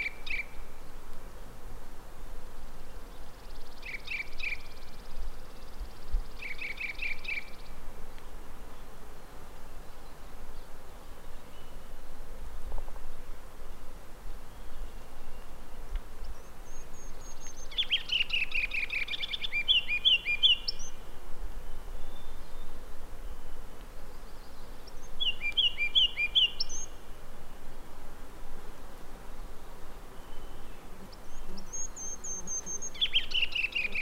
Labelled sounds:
Ruby-crowned Kinglet (Corthylio calendula)